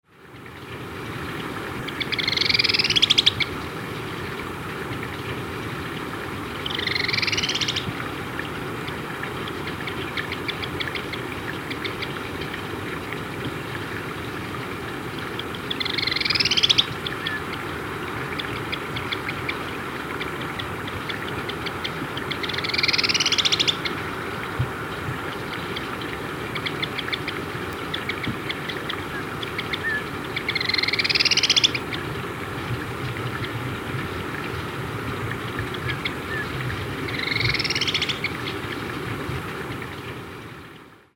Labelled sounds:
Stout-billed Cinclodes (Cinclodes excelsior)
- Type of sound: song
- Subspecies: excelsior
- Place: Azuay: Cajas Plateau, Ecuador
- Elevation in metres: 3900
- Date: 1997-01-29 08:10